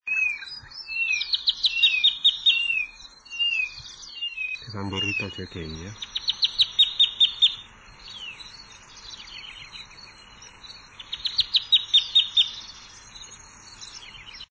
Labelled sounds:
Chaco Earthcreeper (Tarphonomus certhioides)
- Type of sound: call
- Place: Quebrada San Vicente, San Luis, Argentina
- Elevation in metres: 1200
- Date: 1998-07-12 09:30
- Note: Calls of one bird of unknown sex